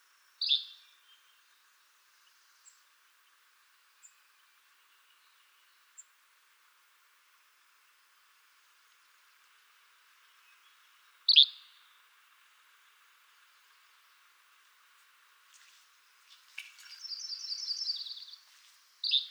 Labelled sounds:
Yellow-bellied Flycatcher (Empidonax flaviventris)
- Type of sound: song